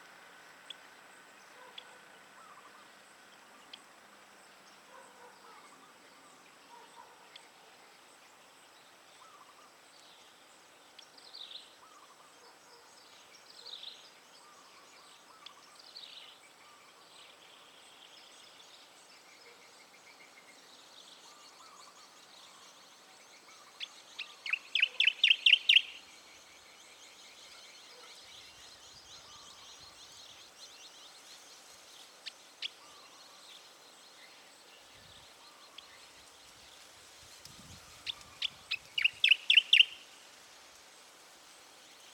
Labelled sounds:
Striated Grassbird (Megalurus palustris)
- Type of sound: song